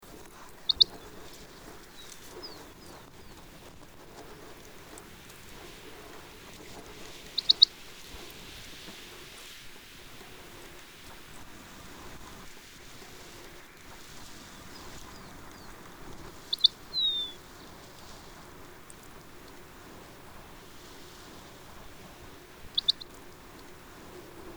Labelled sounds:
Chocolate-vented Tyrant (Neoxolmis rufiventris)
- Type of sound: call
- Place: Cerro Negro, Tierra del Fuego, XII Region, Chile
- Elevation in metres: 60
- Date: 2011-10-26 11:30
- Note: natural vocalization; calls from a bird perched on a fence. Extreme wind partially filtered out